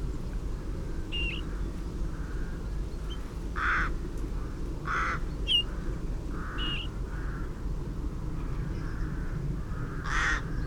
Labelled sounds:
Eurasian Bullfinch (Pyrrhula pyrrhula)
- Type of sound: call